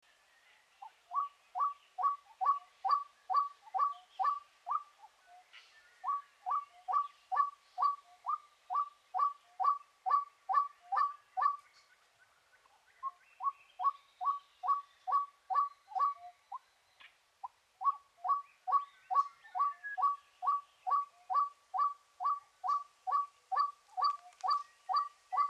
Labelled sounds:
White-breasted Waterhen (Amaurornis phoenicurus)
- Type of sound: song
- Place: Haiwan Forest Park, Fengxian, Shanghai, China
- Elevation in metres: 0
- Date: 2021-05-30 10:15